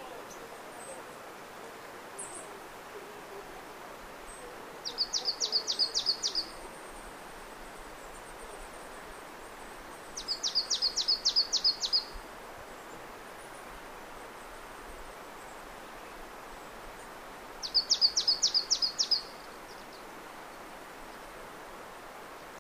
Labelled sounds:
Coal Tit (Periparus ater)
- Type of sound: song